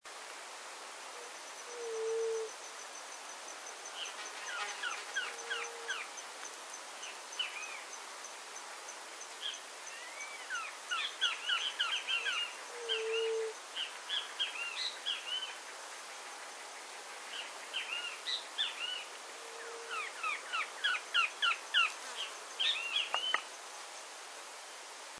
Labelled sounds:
Serra Antwren (Formicivora serrana)
- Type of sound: call, song
- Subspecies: littoralis
- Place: Araruama, Rio de Janeiro, Brazil
- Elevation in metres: 10
- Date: 2013-09-17 08:10